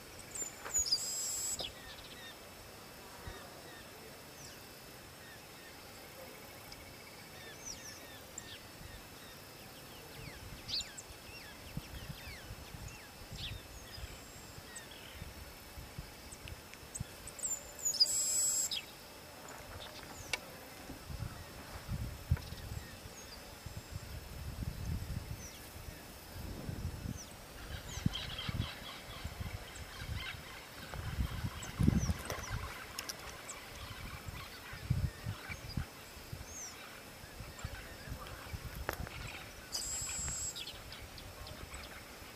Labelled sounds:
White-browed Blackbird (Leistes superciliaris)
- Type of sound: call, song
- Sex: male
- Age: adult
- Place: Taquaral de Goiás, Taquaral de Goiás, Goiás, Brazil
- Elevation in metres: 750
- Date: 2023-12-15 7:31
- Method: in the hand